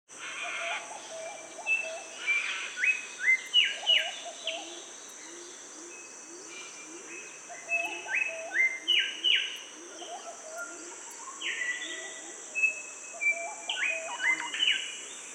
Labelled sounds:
Grey Whistler (Pachycephala simplex)
- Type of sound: song
- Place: Kingfisher Park, Julatten Atherton Tableland Qld, Australia
- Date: 2011-12-24 08:14